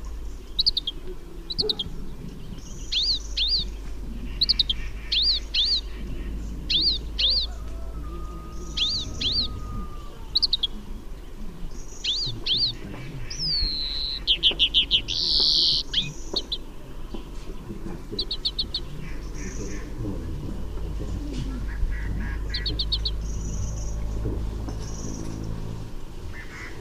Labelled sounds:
Yellow-breasted Greenfinch (Chloris spinoides)